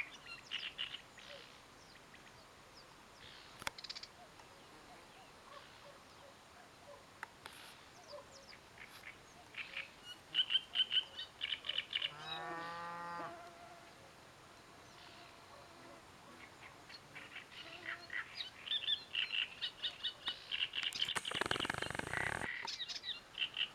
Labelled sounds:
Great Reed Warbler (Acrocephalus arundinaceus)
- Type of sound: song